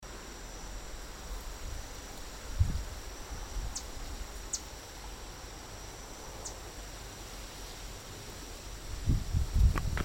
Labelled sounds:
American Redstart (Setophaga ruticilla)
- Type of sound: call
- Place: Hotel Cortijo del Lago, Santa Cruz de Yojoa, Cortés, Honduras
- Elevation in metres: 650
- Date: 2016-01-17 16:00